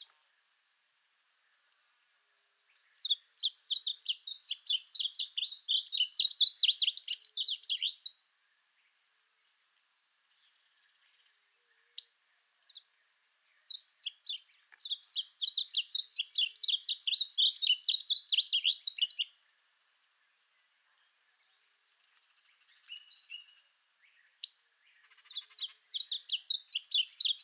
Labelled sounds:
Varied Bunting (Passerina versicolor)